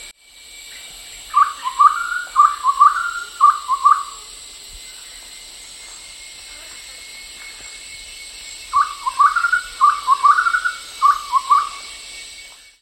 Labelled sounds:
Chestnut-rumped Babbler (Stachyris maculata)
- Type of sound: song
- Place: RDC, Sepilok, Sandakan, Sabah, Malaysia
- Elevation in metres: 30
- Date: 2015-09-20 08:00